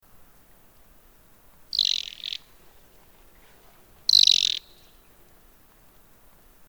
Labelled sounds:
Cactus Canastero (Pseudasthenes cactorum)
- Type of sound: call
- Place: Nazca-Cuzco Highway, 23.5km east of Nazca, Nazca, Peru
- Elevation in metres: 1470
- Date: 2011-03-30 12:50
- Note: natural vocalization from one of a pair of birds together in the same bush